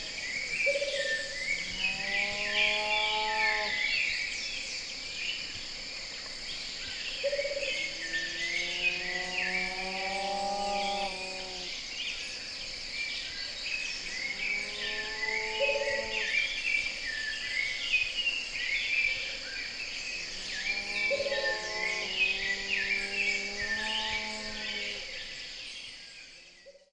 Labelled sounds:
Rufescent Tiger Heron (Tigrisoma lineatum)
- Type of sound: song